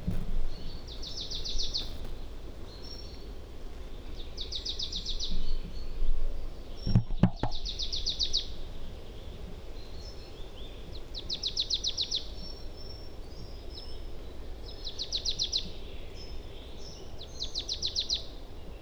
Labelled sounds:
Marsh Tit (Poecile palustris)
- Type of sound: song
- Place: Brüggen Friedhof (near Brüggen), Düsseldorf, Nordrhein-Westfalen, Germany
- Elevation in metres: 60
- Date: 2023-05-19 10:30